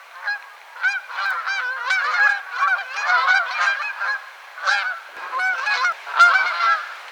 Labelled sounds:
Canada Goose (Branta canadensis)
- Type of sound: call, flight call
- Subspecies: canadensis
- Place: Nordvorpommern (near Groß Mohrdorf), Mecklenburg-Vorpommern, Germany
- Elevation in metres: 0
- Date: 2018-03-09 10:00
- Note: calls of a flock of birds flying past